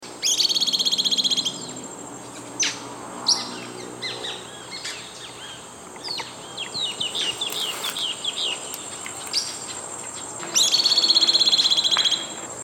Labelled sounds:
White-ringed Flycatcher (Conopias albovittatus)
- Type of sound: song
- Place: La Selva biological station, Heredia, Costa Rica
- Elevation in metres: 60
- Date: 2019-02-01